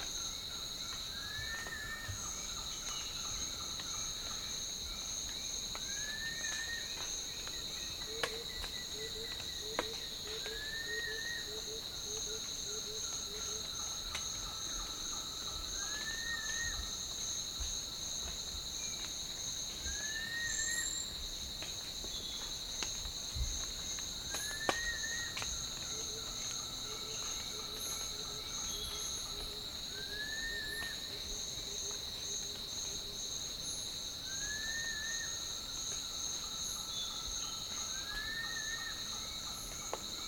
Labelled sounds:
Green-backed Trogon (Trogon viridis)